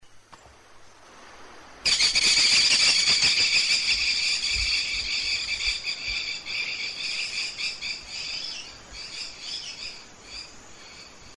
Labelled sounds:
Green-cheeked Parakeet (Pyrrhura molinae)
- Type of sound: flight call
- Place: Apa Apa forest, near Chulumani, Bolivia
- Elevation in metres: 1800
- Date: 2006-04-19 14:00